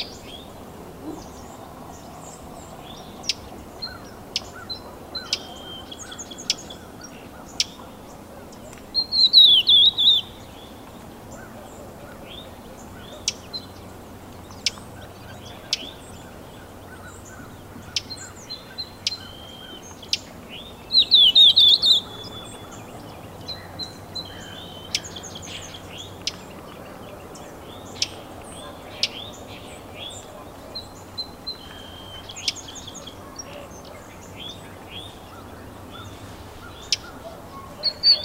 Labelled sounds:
Red Fox Sparrow (Passerella iliaca)